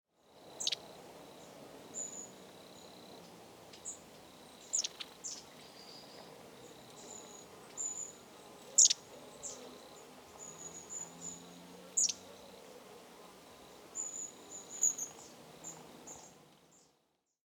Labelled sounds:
Long-tailed Tit (Aegithalos caudatus)
- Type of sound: call
- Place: Cordes-sur-Ciel, Tarn, Occitanie, France
- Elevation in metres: 300
- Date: 2022-09-18 12:50
- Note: High-pass filtered. sd702 + pro mini parabolic